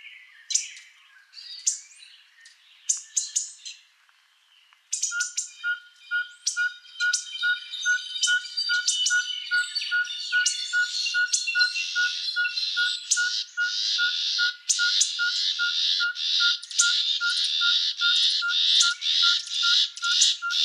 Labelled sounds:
Colima Pygmy Owl (Glaucidium palmarum)
- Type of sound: song